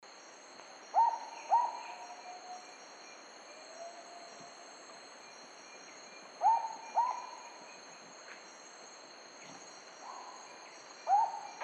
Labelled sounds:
Mentawai Scops Owl (Otus mentawi)
- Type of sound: call, song
- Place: North Siberut, Kepulauan Mentawai, West Sumatra, Indonesia
- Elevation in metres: 50
- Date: 2019-08-24 05:15